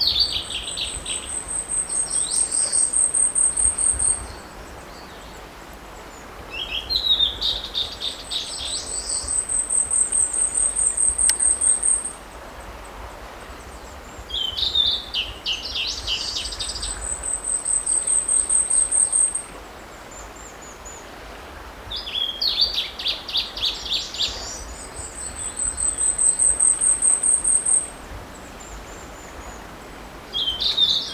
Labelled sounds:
Asian Stubtail (Urosphena squameiceps)
- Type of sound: song